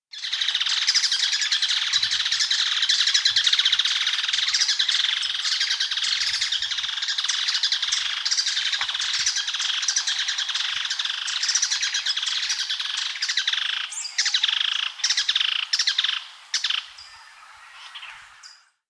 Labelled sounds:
Plain Softtail (Thripophaga fusciceps)
- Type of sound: ID certainty 100%. (Archiv. tape 544 side A track 80 seq. A)